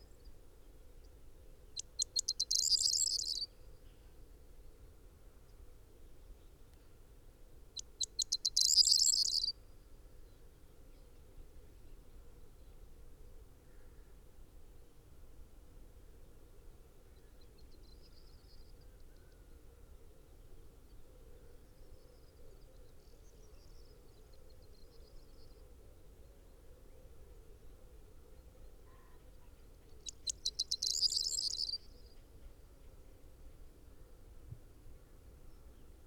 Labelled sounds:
Corn Bunting (Emberiza calandra)